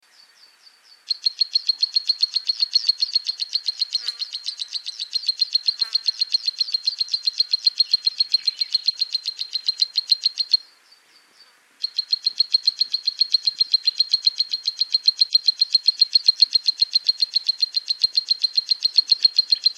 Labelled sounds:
Karoo Prinia (Prinia maculosa)
- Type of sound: song
- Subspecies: exultans
- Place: De Hoop Nature Reserve, Overberg DC, Western Cape, South Africa
- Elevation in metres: 20
- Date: 2019-11-18 11:36